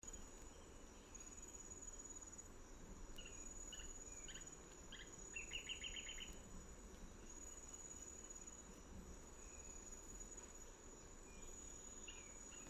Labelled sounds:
Dusky Antbird (Cercomacroides tyrannina)
- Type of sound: song
- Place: El canon del Rio Claro, Antioquia, Colombia
- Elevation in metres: 300
- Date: 2012-09-07 06:52